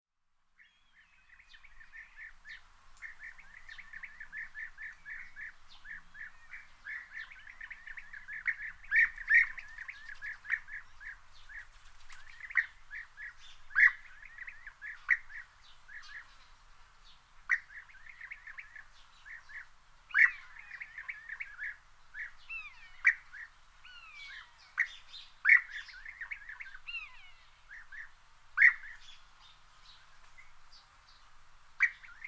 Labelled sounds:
European Bee-eater (Merops apiaster)
- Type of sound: begging call, call, flight call
- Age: adult, juvenile
- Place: Vega de Toledo (near El Carpio de Tajo), Toledo, Castile-La Mancha, Spain
- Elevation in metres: 400
- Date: 2021-07-07 12:30
- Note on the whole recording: Bird perched and anothers flying, next to breeding colony. Background: pleading chickens